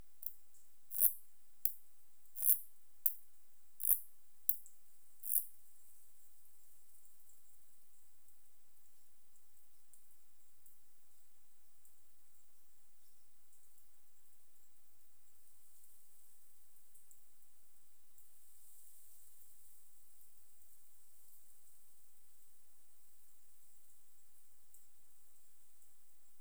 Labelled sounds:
Microcentrum angustatum
- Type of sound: calling song
- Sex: male
- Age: adult
- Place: Lesser Antilles: Bonaire, Netherlands
- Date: 2022-11-30 03:15
- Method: studio recording
- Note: collected by Johan Blerk, recorded on the porch in Washington Slagbaai